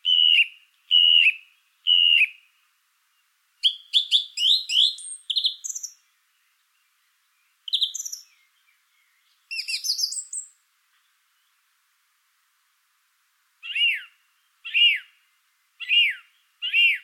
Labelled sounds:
Song Thrush (Turdus philomelos)
- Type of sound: song